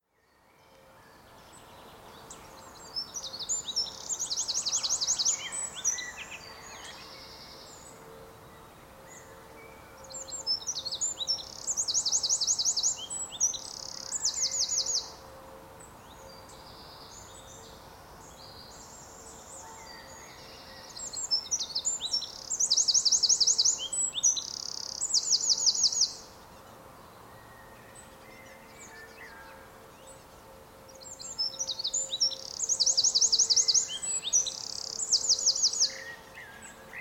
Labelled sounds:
Eurasian Wren (Troglodytes troglodytes)
- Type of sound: song
- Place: Naturpark Stromberg-Heuchelberg, Baden-Württemberg, Germany
- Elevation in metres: 380
- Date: 2016-04-18